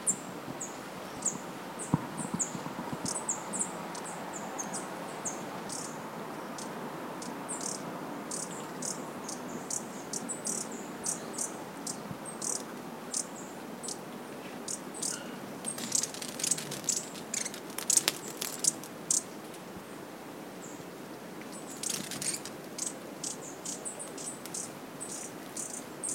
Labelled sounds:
Speckled Hummingbird (Adelomyia melanogenys)
- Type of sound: call